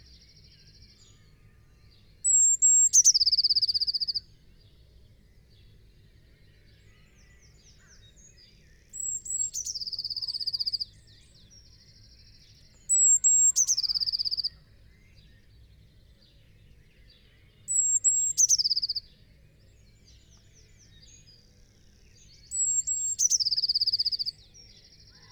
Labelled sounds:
Eurasian Blue Tit (Cyanistes caeruleus)
- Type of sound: song